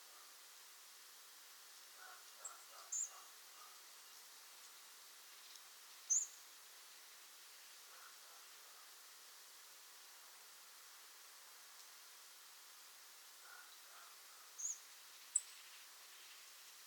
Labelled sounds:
Hawfinch (Coccothraustes coccothraustes)
- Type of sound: nocturnal flight call
- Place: Plaça Vila VNG - Catalunya, Spain
- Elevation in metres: 20
- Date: 2021-11-02 02:40